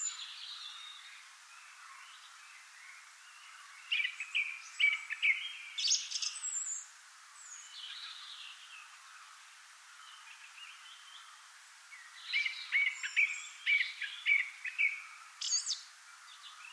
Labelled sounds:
Song Thrush (Turdus philomelos)
- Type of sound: song